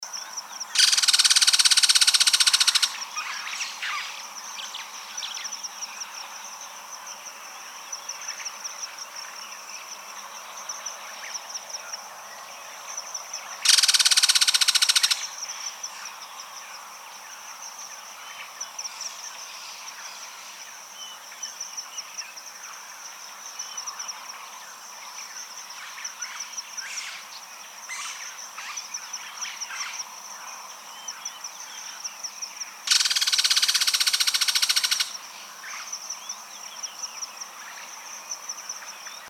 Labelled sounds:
Grey-headed Kingfisher (Halcyon leucocephala)
- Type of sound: song
- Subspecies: leucocephala
- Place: Sagala Lodge, Tsavo West, Kenya
- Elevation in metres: 600
- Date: 2018-12-08 05:58